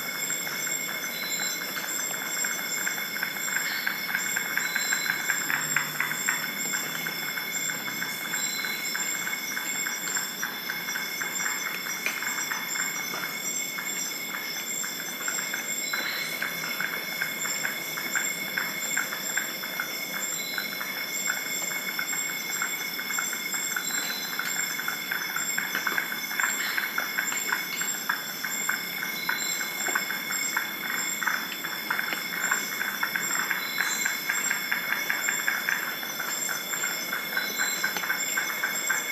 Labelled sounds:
Green-eyed treefrog (Ranoidea serrata)
- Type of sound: advertisement call